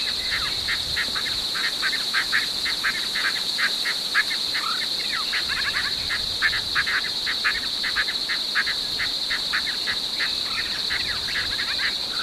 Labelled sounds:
Tanzanian Illadopsis (Illadopsis distans)